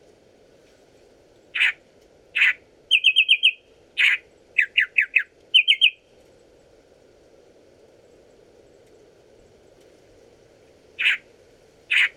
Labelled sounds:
Tuamotu Reed Warbler (Acrocephalus atyphus)
- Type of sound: song